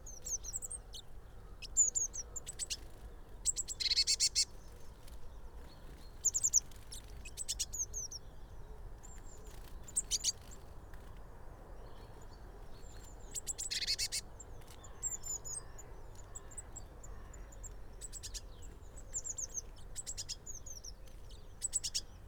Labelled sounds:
Eurasian Blue Tit (Cyanistes caeruleus)